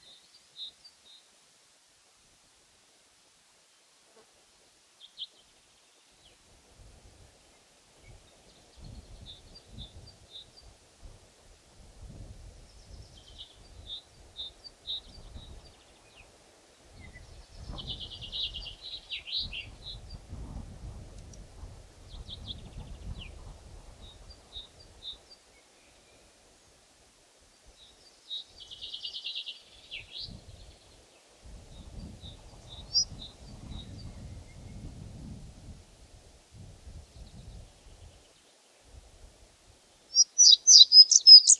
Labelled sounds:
Semicollared Flycatcher (Ficedula semitorquata)